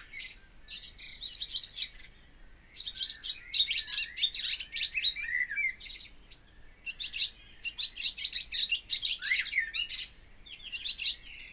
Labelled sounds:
Barn Swallow (Hirundo rustica)
- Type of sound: song